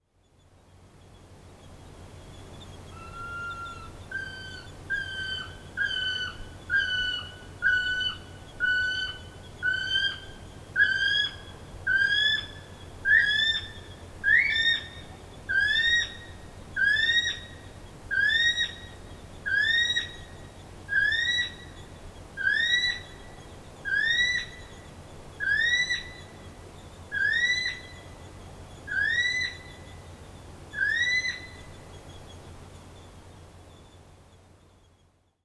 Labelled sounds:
North Island Brown Kiwi (Apteryx mantelli)
- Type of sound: call
- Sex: male
- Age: adult
- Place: Whangārei Heads, Whangarei District, Northland, New Zealand
- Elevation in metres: 40
- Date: 2021-08-14 01:30
- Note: Complete male call